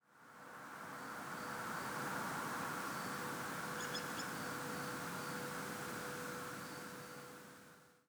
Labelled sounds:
Dusky Thrush (Turdus eunomus)
- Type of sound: call, nocturnal flight call
- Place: Tianlin Community, Shanghai, China
- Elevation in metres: 10
- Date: 2022-11-19 04:24